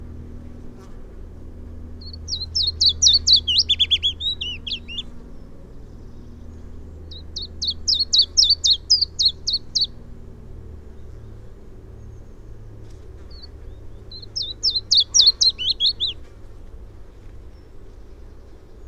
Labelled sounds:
Willow Warbler (Phylloscopus trochilus)
- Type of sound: aberrant, song, mixed singer
- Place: Ireland (near Mallow), Cork, County Cork, Ireland
- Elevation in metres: 60
- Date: 2021-07-18 13:00